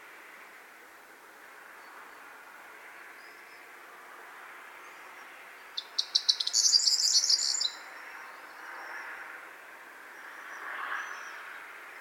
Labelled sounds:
Corn Bunting (Emberiza calandra)
- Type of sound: song